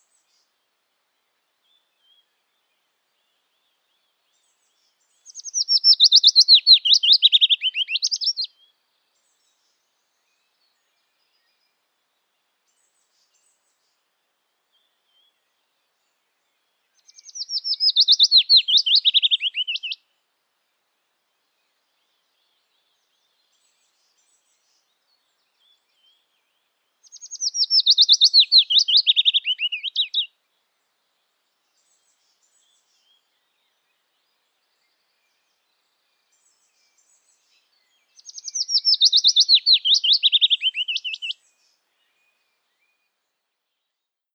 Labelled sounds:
Willow Warbler (Phylloscopus trochilus)
- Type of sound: song